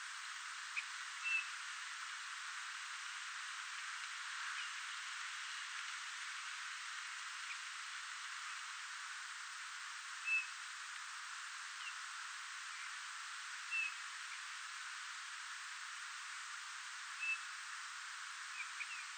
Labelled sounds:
Eurasian Bullfinch (Pyrrhula pyrrhula)
- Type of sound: call